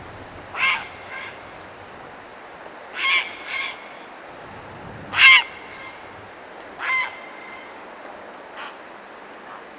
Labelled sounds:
Grey Heron (Ardea cinerea)
- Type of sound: nocturnal flight call
- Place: Île-de-Sein, Finistère, Bretagne, France
- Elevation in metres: 0
- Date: 2020-08-31 00:00